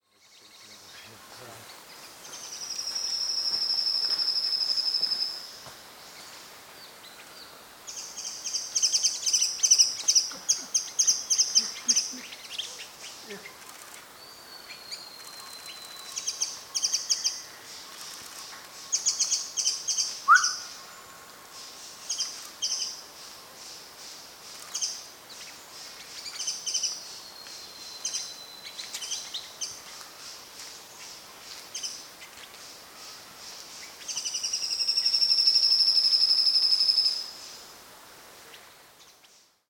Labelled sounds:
Beautiful Nuthatch (Sitta formosa)
- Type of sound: call
- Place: Mishmi Hills, Arunachal Pradesh, India
- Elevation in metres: 1400
- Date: 2017-03-19 14:00
- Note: A group of four birds responding to tape